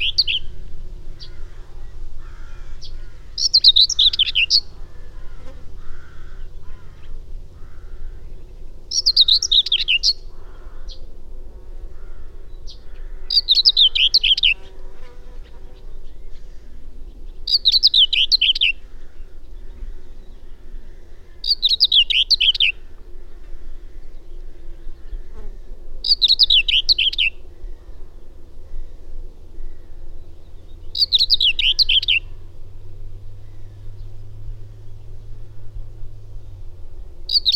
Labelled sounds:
Common Whitethroat (Curruca communis)